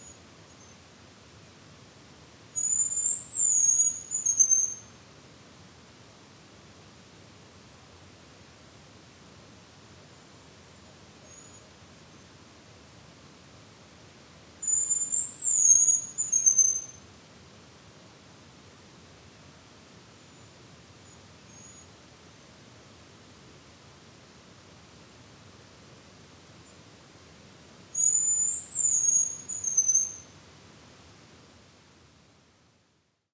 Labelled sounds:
Hazel Grouse (Tetrastes bonasia)
- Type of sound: song